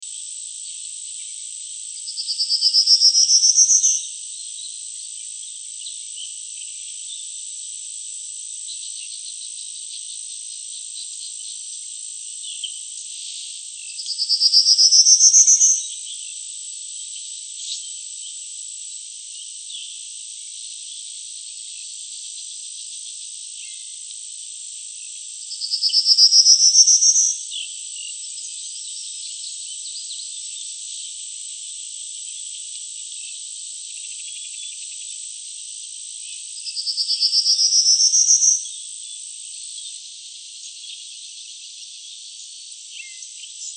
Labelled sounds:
Prairie Warbler (Setophaga discolor)
- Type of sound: song
- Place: Woodville, Jasper County, Texas, United States
- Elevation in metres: 30
- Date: 2018-04-30 10:47